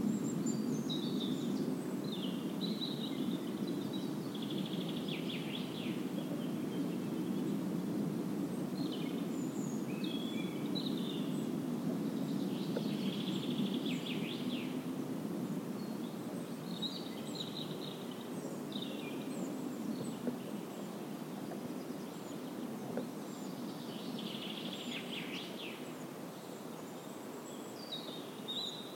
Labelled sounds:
European Robin (Erithacus rubecula)
- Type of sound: song